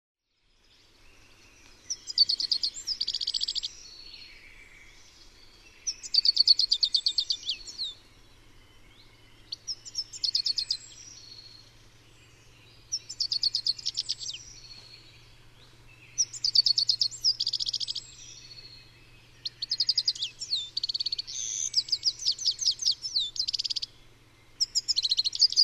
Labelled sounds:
European Goldfinch (Carduelis carduelis)
- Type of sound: song
- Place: Sharyn river hunting cabins, Kazakhstan
- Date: 2023-05-19 05:15